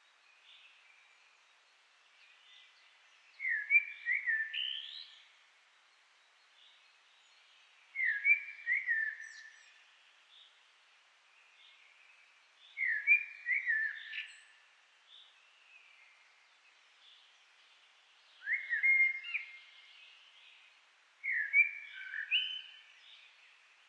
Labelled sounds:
Common Blackbird (Turdus merula)
- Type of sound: song